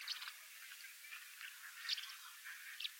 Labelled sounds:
White-browed Bush Chat (Saxicola macrorhynchus)
- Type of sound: call
- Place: Tal Chapar, Rajasthan, India
- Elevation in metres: 300
- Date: 2012-12-29 10:30
- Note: Bird was moving in prosopis grove